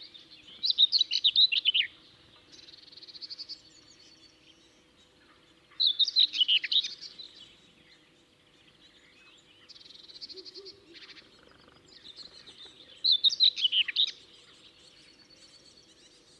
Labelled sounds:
Common Whitethroat (Curruca communis)
- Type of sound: song